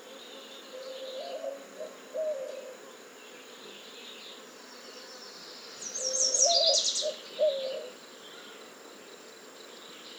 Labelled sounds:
White-winged Dove (Zenaida asiatica)
- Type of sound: song